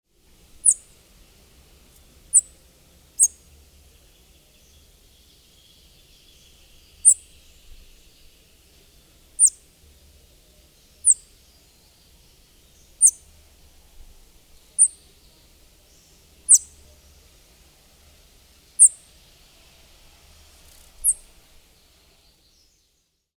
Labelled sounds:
Bananaquit (Coereba flaveola)
- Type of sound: call
- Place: Queimados, Rio de Janeiro, Brazil
- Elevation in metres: 40
- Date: 2020-09-12 10:30